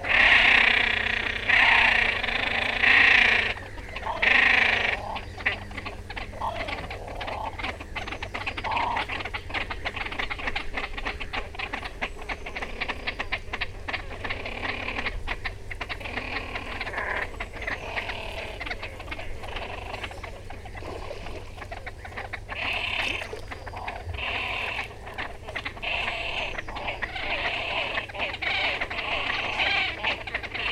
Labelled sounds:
Great Crested Grebe (Podiceps cristatus)
- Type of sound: song